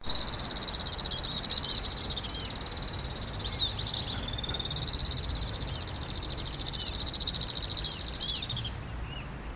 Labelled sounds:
Alpine Swift (Tachymarptis melba)
- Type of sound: call
- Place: Chalon-sur-Saône, Espace des Arts, France
- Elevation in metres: 180
- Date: 2023-10-04 09:00
- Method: in the hand
- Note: 33 birds under a roof